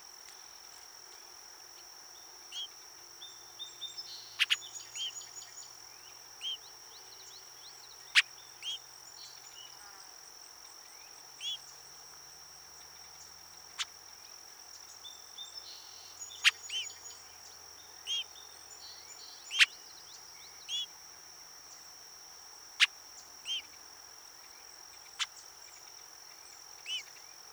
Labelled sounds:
Orchard Oriole (Icterus spurius)